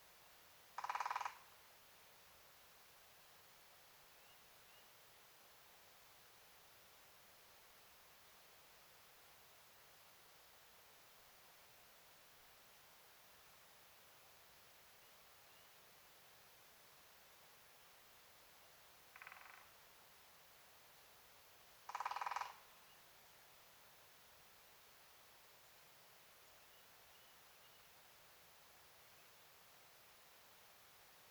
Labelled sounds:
Great Spotted Woodpecker (Dendrocopos major)